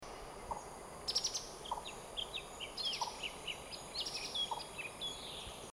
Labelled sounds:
Green-billed Malkoha (Phaenicophaeus tristis)
- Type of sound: call
- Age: adult
- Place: Telecom loop. Fraser's Hill (Bukit Fraser), Pahang, Malaysia
- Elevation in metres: 1300
- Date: 2022-06-03 07:00